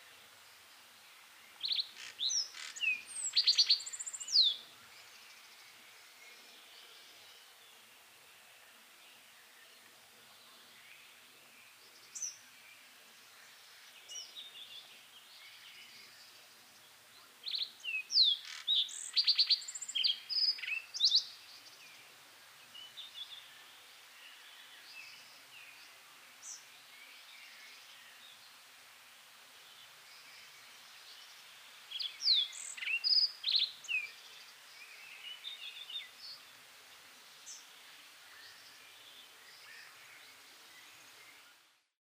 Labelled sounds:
Lark Sparrow (Chondestes grammacus)
- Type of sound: song